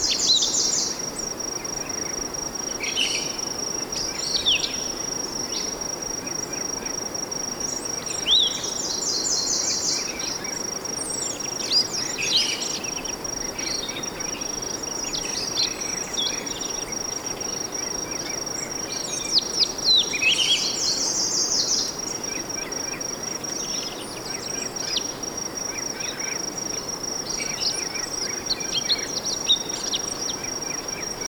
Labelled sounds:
Pale-eyed Thrush (Turdus leucops)
- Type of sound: song